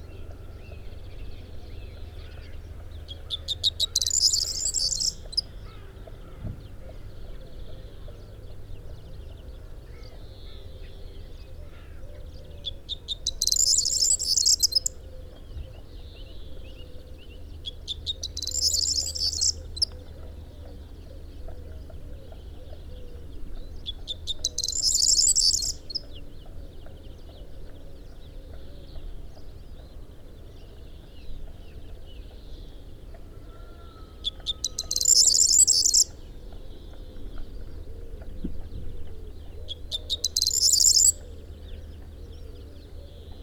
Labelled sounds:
Corn Bunting (Emberiza calandra)
- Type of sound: song